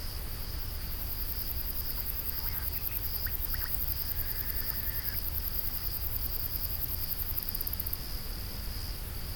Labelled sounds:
Western Barn Owl (Tyto alba)
- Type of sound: call
- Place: Atessa, Provincia di Chieti, Abruzzo, Italy
- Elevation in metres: 240
- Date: 2023-08-12 01:00